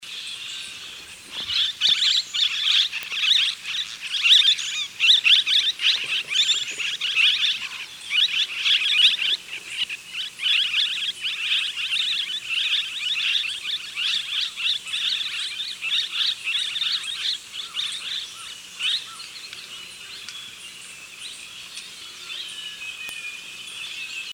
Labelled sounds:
Barred Parakeet (Bolborhynchus lineola)
- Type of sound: flight call
- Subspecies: tigrinus
- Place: Pichincha: Tandayapa ridge 3 km SSW Tandayapa, Ecuador
- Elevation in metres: 2300
- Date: 1993-09-22 6:10